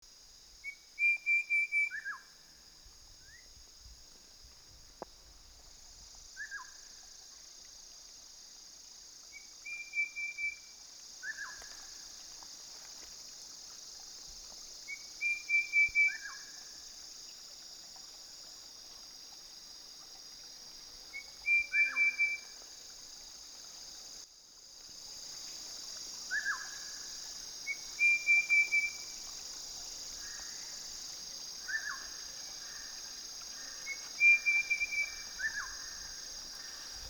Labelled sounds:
Rufous-capped Babbler (Cyanoderma ruficeps)
- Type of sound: song
- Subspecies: davidi
- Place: Huang Sha, (near He Cun, Wuyuan) Jiangxi, China
- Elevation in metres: 190
- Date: 2010-10-03 09:30